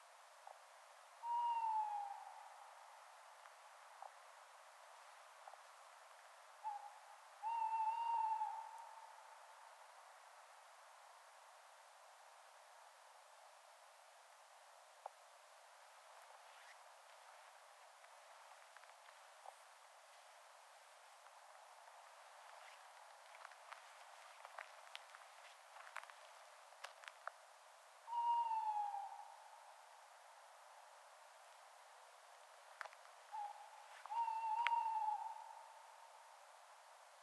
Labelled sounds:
Tawny Owl (Strix aluco)
- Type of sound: song
- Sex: male
- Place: Hel, Powiat pucki, Pomorskie, Poland
- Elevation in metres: 10
- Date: 2021-04-27 21:46